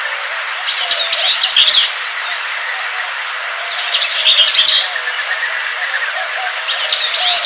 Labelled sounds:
Bell's Vireo (Vireo bellii)
- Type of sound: song
- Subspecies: arizonae
- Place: Cornfield Nature Trail, Cibola National Wildlife Refuge, La Paz County, Arizona, United States
- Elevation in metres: 70
- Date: 2015-05-17 06:00